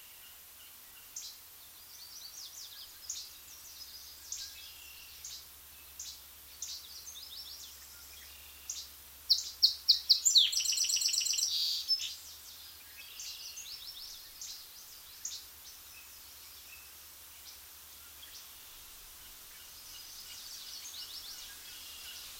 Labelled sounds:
Song Sparrow (Melospiza melodia)
- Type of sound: song